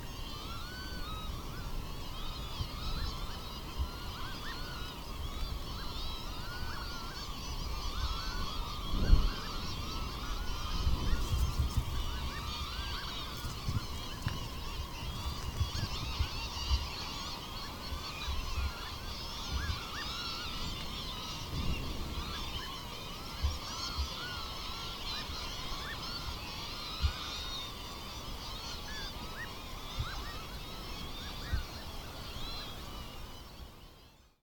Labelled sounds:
Northern Lapwing (Vanellus vanellus)